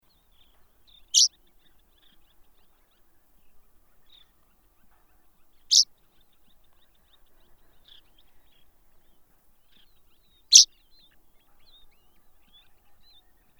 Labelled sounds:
Correndera Pipit (Anthus correndera)
- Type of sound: call
- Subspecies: chilensis
- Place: Pali Aike entrance road, XII Region, Chile
- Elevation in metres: 150
- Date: 2011-10-27 08:30
- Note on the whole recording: natural vocalization; calls from a bird on the ground at close range